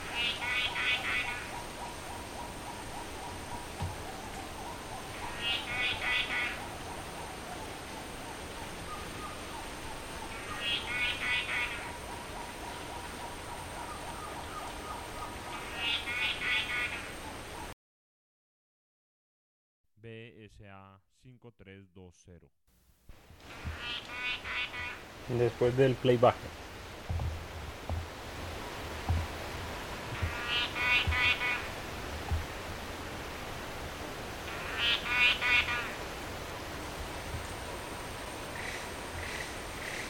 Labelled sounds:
Saffron-crested Tyrant-Manakin (Neopelma chrysocephalum)